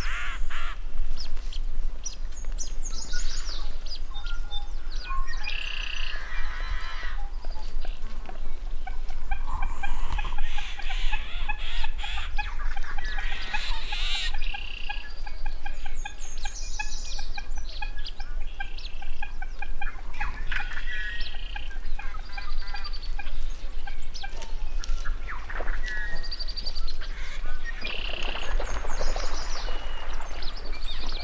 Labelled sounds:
Blåvingeand (Anas discors)
- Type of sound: call